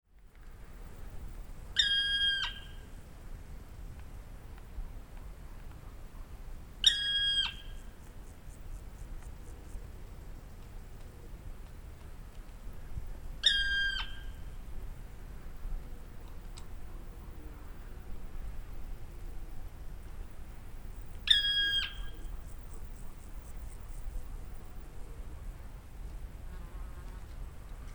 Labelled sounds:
Black Woodpecker (Dryocopus martius)
- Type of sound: call
- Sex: female
- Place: Gmina Janowo (near Ruskowo), nidzicki, warmińsko-mazurskie, Poland
- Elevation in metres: 150
- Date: 2016-09-10 18:30
- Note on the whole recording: Feeding bird. Habitat: coniferous forest